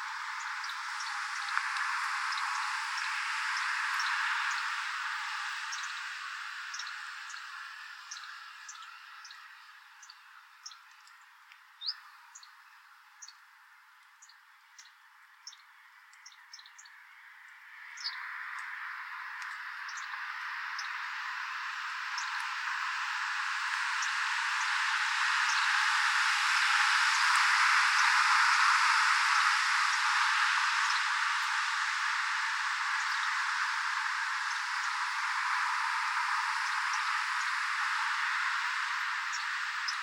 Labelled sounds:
Yellowhammer (Emberiza citrinella)